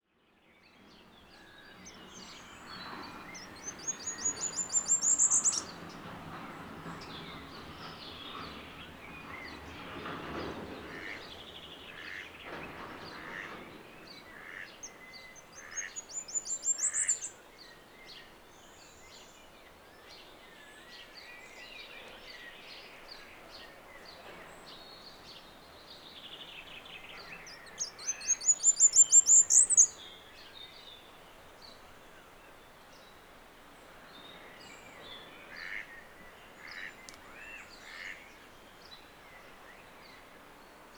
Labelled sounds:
Goldcrest (Regulus regulus)
- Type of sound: song
- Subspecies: azoricus
- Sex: male
- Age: adult
- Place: Sete Cidades, Ponta Delgada, Azores, Portugal
- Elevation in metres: 300
- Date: 2023-05-01 11:30
- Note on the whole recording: R.r. azoricus Endemic subspecies of the Azores